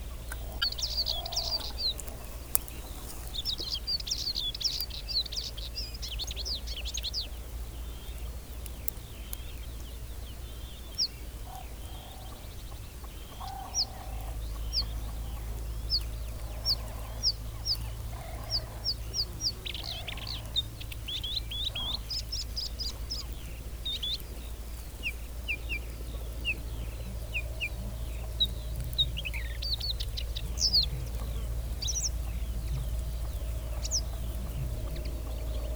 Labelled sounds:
Paddyfield Warbler (Acrocephalus agricola)
- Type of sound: song